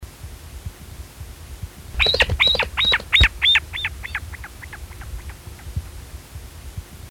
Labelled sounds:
Ornate Tinamou (Nothoprocta ornata)
- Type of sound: call
- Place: Jujuy: Lagunilla de Pozuelos, Argentina
- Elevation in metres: 3765
- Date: 2009-03-20
- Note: Tape ref. A 581-582